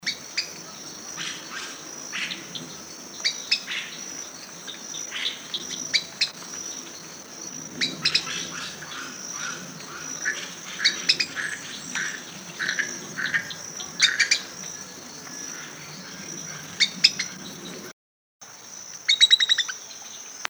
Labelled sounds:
Fork-tailed Tody-Tyrant (Hemitriccus furcatus)
- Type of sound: call, song
- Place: Ubatuba, SP. Corcovado, Brazil
- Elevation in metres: 20
- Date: 1998-12-05 17:40
- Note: in thick bamboo undergrowth beside stream